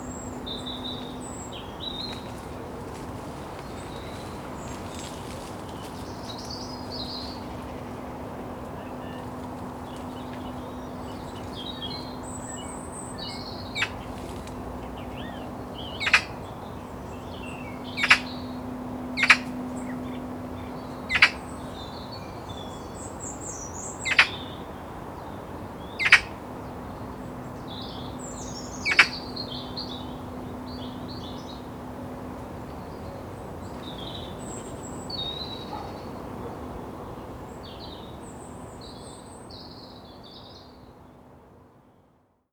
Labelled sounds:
Eurasian Magpie (Pica pica)
- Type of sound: call